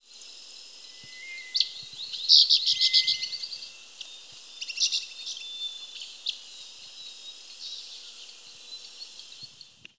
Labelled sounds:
Greater Antillean Elaenia (Elaenia fallax)
- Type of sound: call
- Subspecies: cherriei
- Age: adult
- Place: Reserva Científica Ebano Verde, Dominican Republic
- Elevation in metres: 1200
- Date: 2023-06-30 18:00